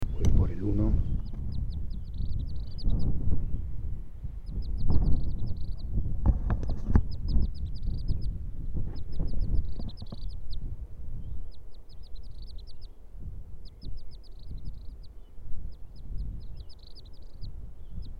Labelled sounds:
Buff-winged Cinclodes (Cinclodes fuscus)
- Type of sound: song
- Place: Estancia Cristina (P.N. Los Glaciares), Santa Cruz, Argentina
- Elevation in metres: 180
- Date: 2017-12-11 00:00
- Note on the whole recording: López-Lanús (2019) Buff-winged Cinclodes. BLL504/22 (CPT)